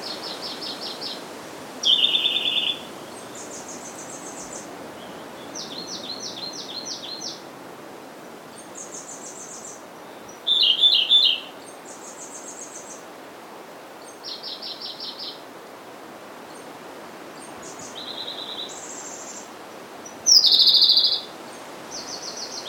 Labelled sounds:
Siberian Blue Robin (Larvivora cyane)
- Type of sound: song